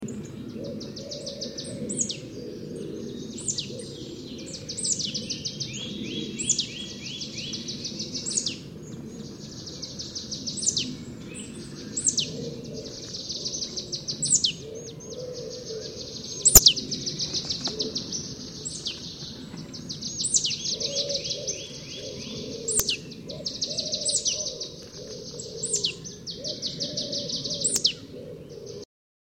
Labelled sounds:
Marsh Tit (Poecile palustris)
- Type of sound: call
- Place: Pizay, Ain, Auvergne-Rhône-Alpes, France
- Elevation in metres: 280
- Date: 2018-04-08 08:30